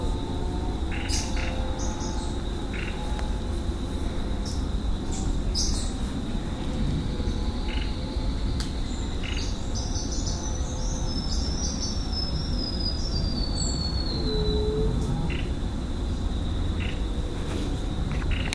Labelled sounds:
Ochre-faced Tody-Flycatcher (Poecilotriccus plumbeiceps)
- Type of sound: song
- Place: Poços de Caldas, Minas Gerais, Brazil
- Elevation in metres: 1100
- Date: 2014-08-27 08:00